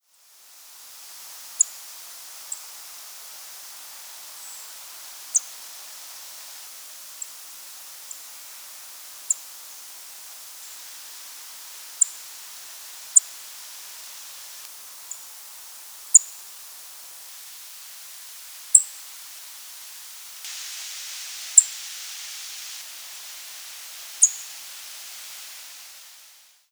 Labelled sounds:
Song Thrush (Turdus philomelos)
- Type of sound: nocturnal flight call
- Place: Tartu, Tartu City, Tartu maakond, Estonia
- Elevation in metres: 70
- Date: 2020-09-25 23:30
- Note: Hpf. Various calls from one night